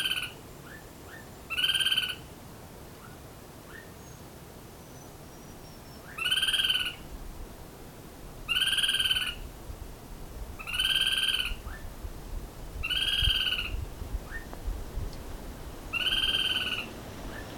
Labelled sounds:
Spillmann's Tapaculo (Scytalopus spillmanni)
- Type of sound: song